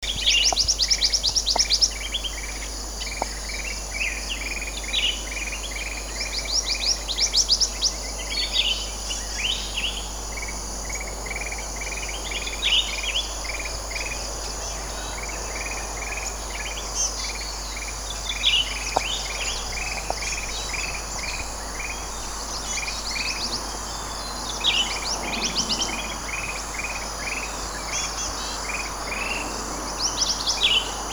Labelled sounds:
Scarlet Minivet (Pericrocotus speciosus)
- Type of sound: male singing
- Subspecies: flammifer
- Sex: male
- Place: Banding Dam area, logging road, Perak, Malaysia
- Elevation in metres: 322
- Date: 2010-09-04 09:45
- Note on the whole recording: Male at top of tall tree